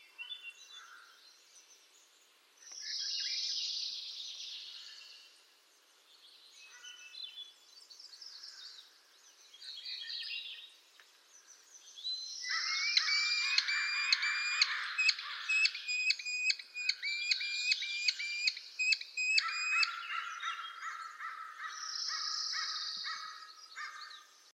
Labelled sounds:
Merlin (Falco columbarius)
- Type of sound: call